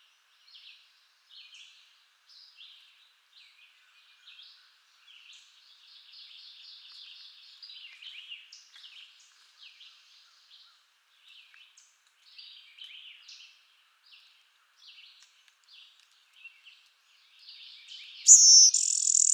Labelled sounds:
Blue-winged Warbler (Vermivora cyanoptera)
- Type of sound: song